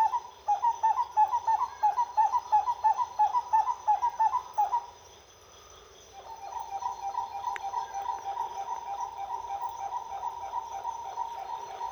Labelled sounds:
Spot-winged Wood Quail (Odontophorus capueira)